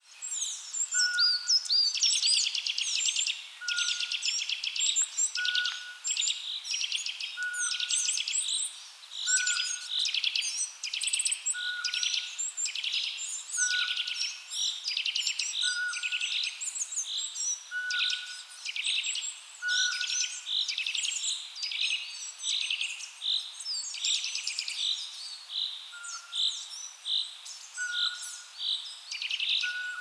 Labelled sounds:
Eurasian Pygmy Owl (Glaucidium passerinum)
- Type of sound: song
- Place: Hochtaunuskreis (near Bad Homburg vor der Höhe), Darmstadt, Hessen, Germany
- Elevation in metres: 550
- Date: 2021-03-26 18:00